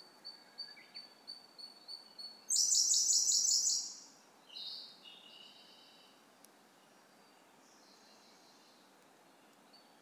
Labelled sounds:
Siberian Blue Robin (Larvivora cyane)
- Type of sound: song